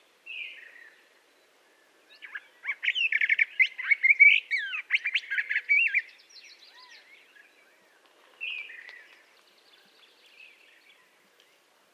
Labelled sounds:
Curve-billed Thrasher (Toxostoma curvirostre)
- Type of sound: song